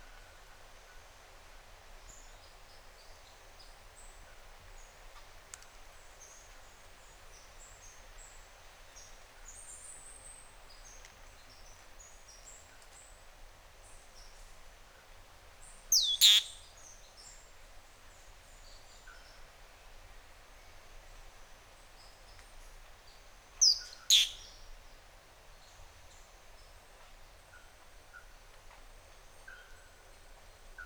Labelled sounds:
Red-headed Manakin (Ceratopipra rubrocapilla)
- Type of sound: song